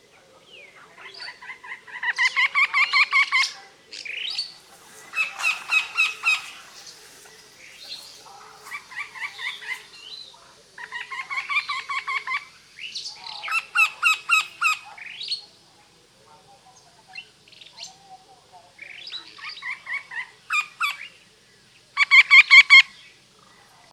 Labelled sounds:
Red-throated Wryneck (Jynx ruficollis)
- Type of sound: song